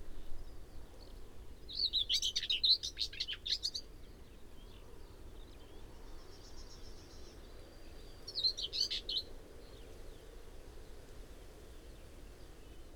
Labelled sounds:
Common Whitethroat (Curruca communis)